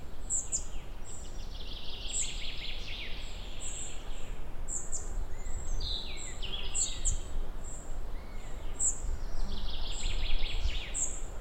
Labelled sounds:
Spotted Flycatcher (Muscicapa striata)
- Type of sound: begging call